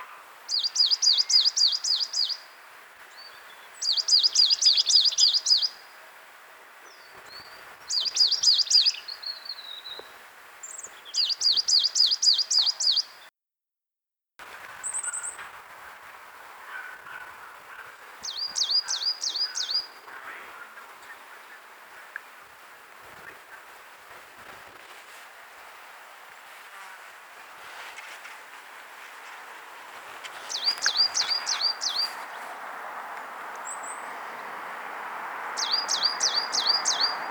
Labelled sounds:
Coal Tit (Periparus ater)